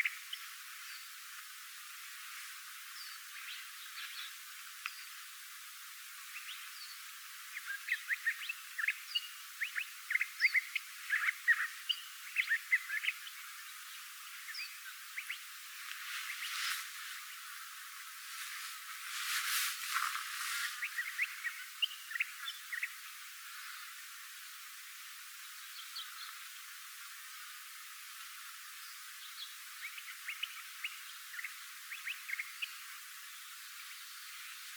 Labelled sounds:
Curve-billed Thrasher (Toxostoma curvirostre)
- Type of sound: song